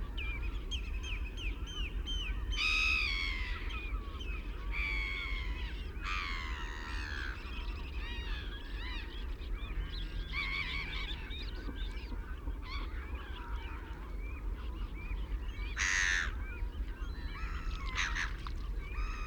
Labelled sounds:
Black-headed Gull (Chroicocephalus ridibundus)
- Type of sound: call